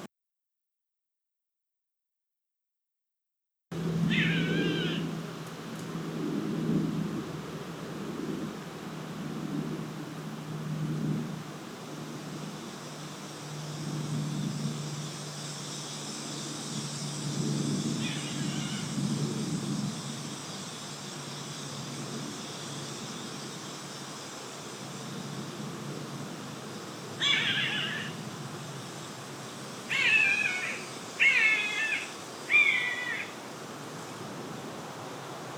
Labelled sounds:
Common Buzzard (Buteo buteo)
- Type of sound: begging call